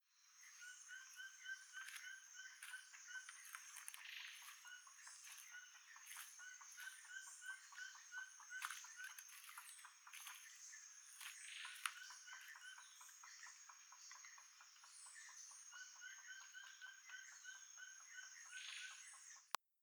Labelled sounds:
Wing-barred Piprites (Piprites chloris)
- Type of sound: song
- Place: Reserva Río Claro, Colombia
- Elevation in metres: 320
- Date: 2018-09-09 06:30
- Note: Applied high-pass filter and cleaned for background noises